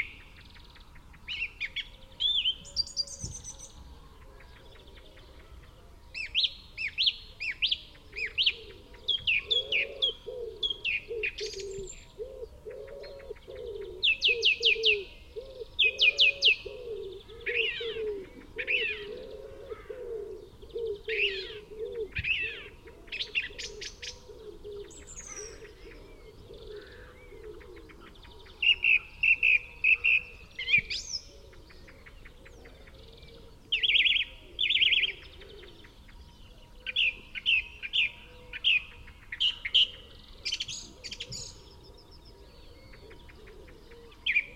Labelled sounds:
Song Thrush (Turdus philomelos)
- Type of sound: song